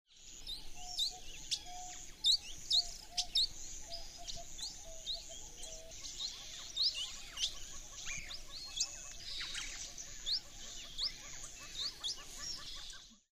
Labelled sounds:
Red-billed Firefinch (Lagonosticta senegala)